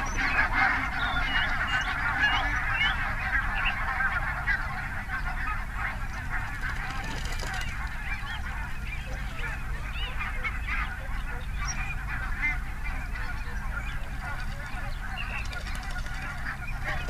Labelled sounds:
Barnacle Goose (Branta leucopsis)